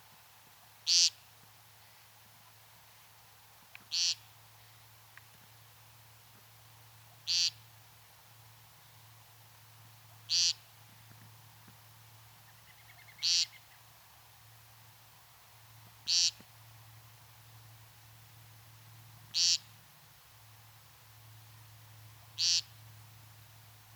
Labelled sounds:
American Woodcock (Scolopax minor)
- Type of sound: call